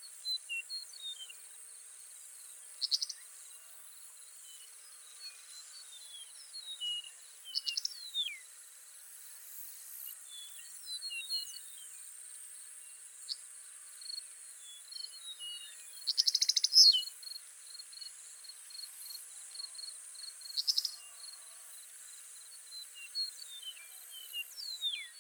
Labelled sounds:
Eastern Meadowlark (Sturnella magna)